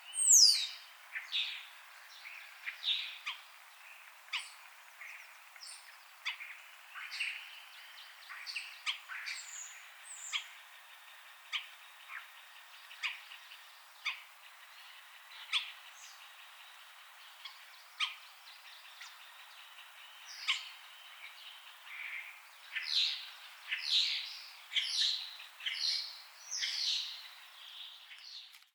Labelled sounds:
Common Starling (Sturnus vulgaris)
- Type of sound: song